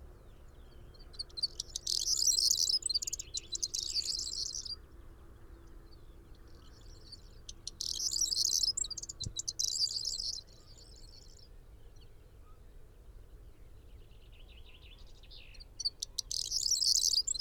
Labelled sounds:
Corn Bunting (Emberiza calandra)
- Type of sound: song